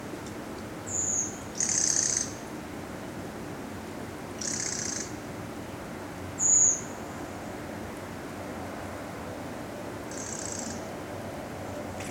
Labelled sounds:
Mistle Thrush (Turdus viscivorus)
- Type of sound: nocturnal flight call
- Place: Dunkerque, Nord, Hauts-de-France, France
- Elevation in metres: 10
- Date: 2020-11-11 03:47